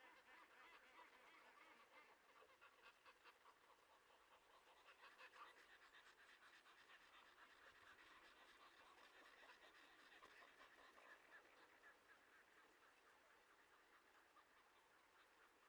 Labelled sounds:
Antarctic Petrel (Thalassoica antarctica)